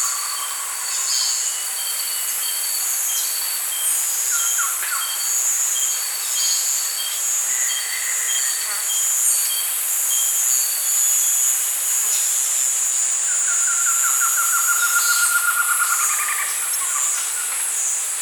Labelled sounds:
White-tailed Trogon (Trogon chionurus)
- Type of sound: song